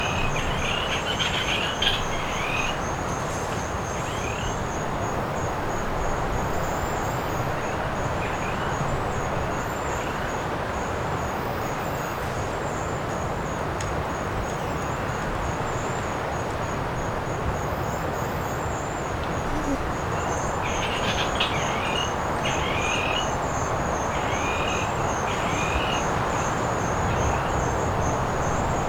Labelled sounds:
Islet Kingfisher (Todiramphus colonus)
- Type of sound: call
- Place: Rara Island, eastern Deboyne Island Group, Louisiade Archipelago, Milne Bay Province, Papua New Guinea
- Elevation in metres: 2
- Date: 2009-11-02 10:38
- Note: This is very quiet, but these are subtle mumbling noises made by a perched Collared Kingfisher that was well hidden in the vegetation. No other birds were seen, so it is unclear whether these were low mumbling noises made to itself, or whether these were subtle sounds to a nearby bird